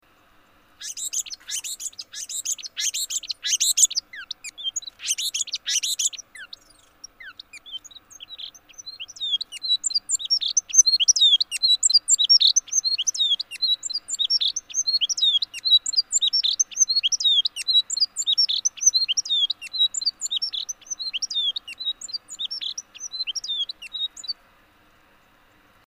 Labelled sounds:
Timberline Wren (Thryorchilus browni)
- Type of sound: call, song
- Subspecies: basultoi
- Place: Cerro de la Muerte, Costa Rica
- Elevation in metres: 3300
- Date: 2011-02-05 16:10